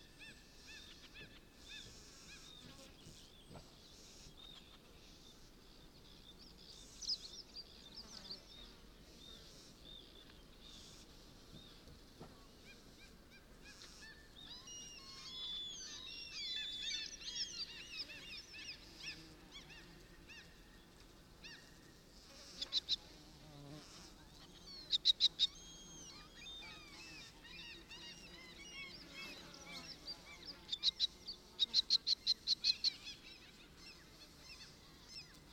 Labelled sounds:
Arctic Tern (Sterna paradisaea)